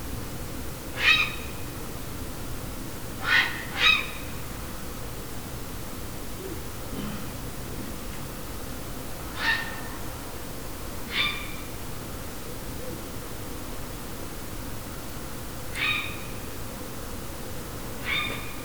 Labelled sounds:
Grey Heron (Ardea cinerea)
- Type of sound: nocturnal flight call